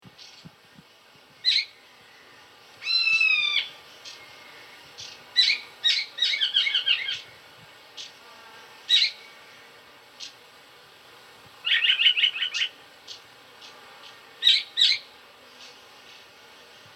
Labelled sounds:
Grey-sided Laughingthrush (Pterorhinus caerulatus)
- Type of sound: call
- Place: Meghalaya, India